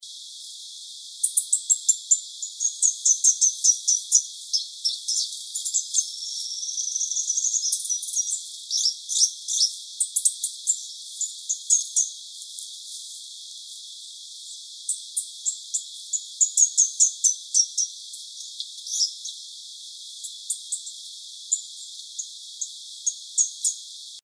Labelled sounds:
Three-striped Warbler (Basileuterus tristriatus)
- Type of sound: call, song
- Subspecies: auricularis
- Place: Estrecho del Magdalena, Colombia
- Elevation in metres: 1500
- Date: 2021-02-15 09:30